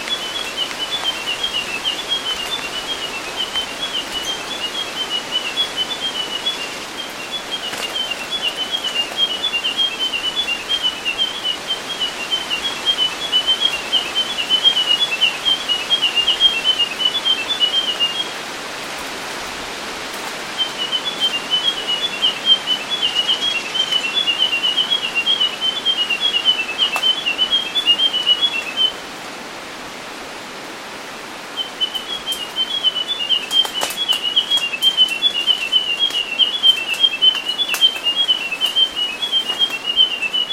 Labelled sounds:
Matinan Blue Flycatcher (Cyornis sanfordi)
- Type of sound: song